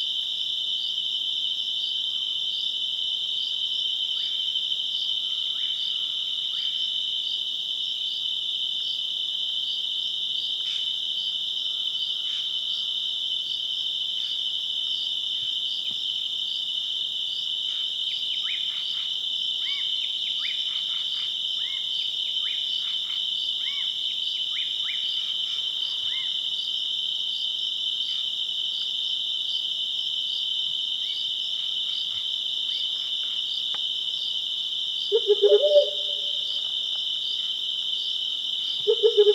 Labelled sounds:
Mottled Wood Owl (Strix ocellata)
- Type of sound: song